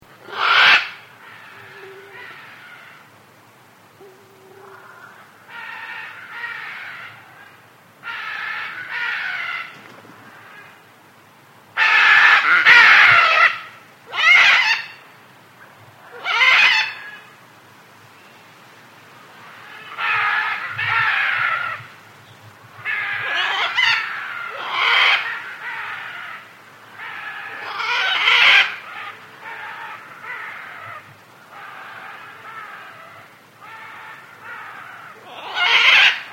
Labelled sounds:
Red-and-green Macaw (Ara chloropterus)
- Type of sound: call, calls on perch. calls in flight
- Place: General location in Beni department, Beni, Bolivia
- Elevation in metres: 125
- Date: 1998-06-17 12:27
- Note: Two pairs up in the trees. A party of two pairs passes by. LNS #101721